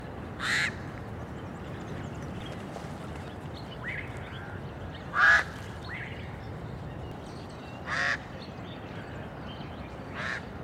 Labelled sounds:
Pied Crow (Corvus albus)
- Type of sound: flight call
- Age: adult
- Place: Serrekunda, Kanifing Municipal Council, Kanifing, Gambia
- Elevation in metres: 10
- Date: 2023-02-09 09:00
- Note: +6db, gaps between calls cut